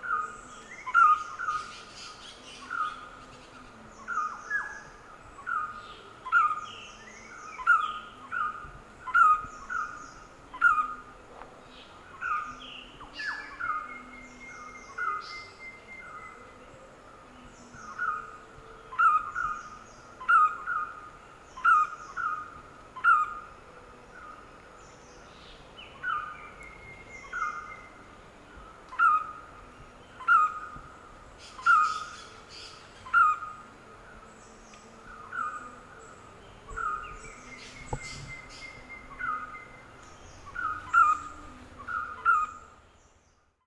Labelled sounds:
Yellow-fronted Barbet (Psilopogon flavifrons)
- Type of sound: call